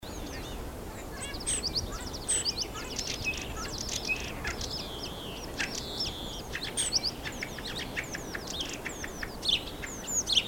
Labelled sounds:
Common Starling (Sturnus vulgaris)
- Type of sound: imitation, song, mimicry/imitation
- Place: Dyrehaven, Denmark
- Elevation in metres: 10
- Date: 2021-03-25 10:20